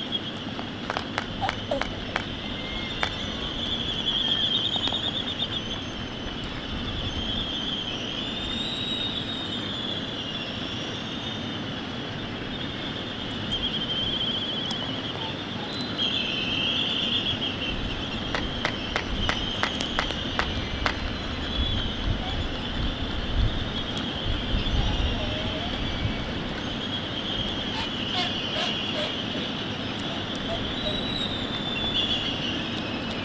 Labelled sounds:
Laysan Albatross (Phoebastria immutabilis)